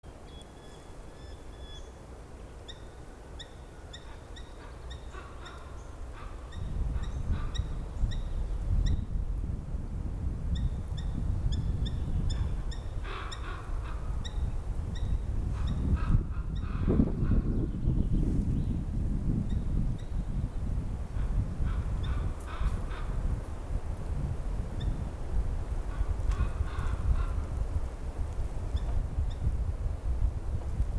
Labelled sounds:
Eurasian Hobby (Falco subbuteo)
- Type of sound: alarm call, flight call
- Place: Krasnoarmeysky District, Chuvashia, Russian Federation
- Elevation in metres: 160
- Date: 2020-05-06 09:00